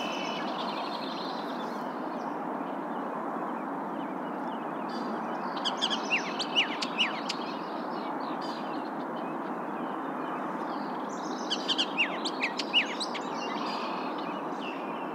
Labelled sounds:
Bullock's Oriole (Icterus bullockii)
- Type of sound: song